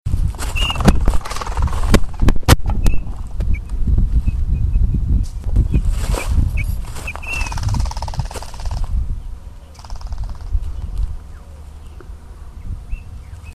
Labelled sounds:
Lesser Nothura (Nothura minor)
- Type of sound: flight call
- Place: Leopoldo de Bulhões, Rio dos Bois, GO, Brazil
- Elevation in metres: 920
- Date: 2006-05-06 17:30
- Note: (Shock) source of the Rio dos Bois- near Leopoldo de Bulhoes, city